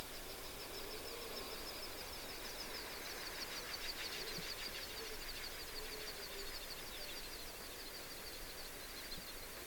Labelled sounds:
Mallard (Anas platyrhynchos)
- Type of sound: wing noise
- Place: Bernissart, Hainaut, Wallonie, Belgium
- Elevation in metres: 20
- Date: 2020-08-02 22:00
- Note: Could be interesting to identify at night some ducks based on the noise of the wings. A flock of roughly 25 Mallards flying from day rest area to feeding places in France where they will shooted by hunters. HP Filter 750 Hz, -6dB. +20dB/ Telinga Pro 5 + Mixpre 3